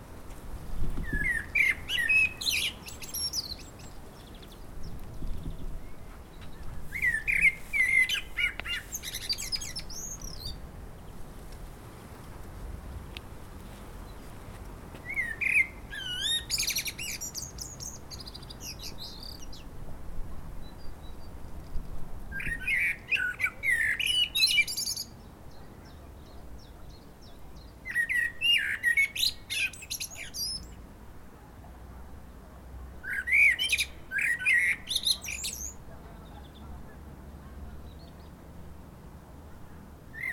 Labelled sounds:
Common Blackbird (Turdus merula)
- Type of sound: song